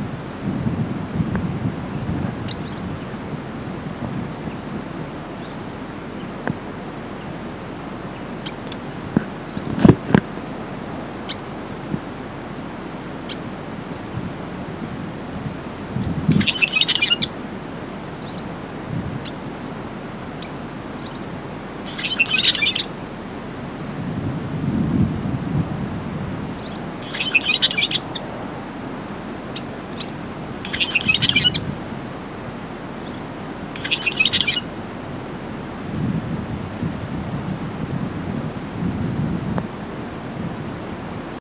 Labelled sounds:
Gurney's Sugarbird (Promerops gurneyi)